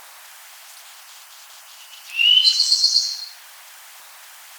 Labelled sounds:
Bewick's Wren (Thryomanes bewickii)
- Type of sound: song
- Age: adult
- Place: Thornton Creek Ravine, Seattle, King County, Washington, United States
- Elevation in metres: 60
- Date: 2020-04-19 8:38
- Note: Bird singing unseen in a large deciduous tree